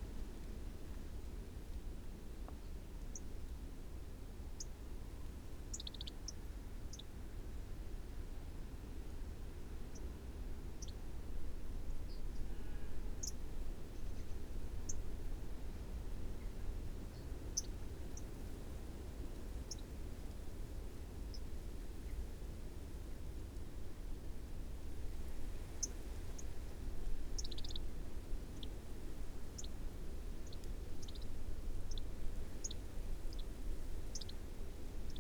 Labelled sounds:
Yellowhammer (Emberiza citrinella)
- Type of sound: call